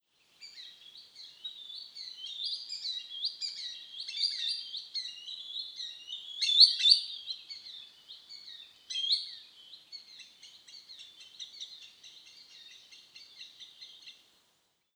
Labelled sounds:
Green Sandpiper (Tringa ochropus)
- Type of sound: flight call, song
- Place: Överrödå, Umeå, Västerbottens län, Sweden
- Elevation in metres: 280
- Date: 2021-06-08 08:00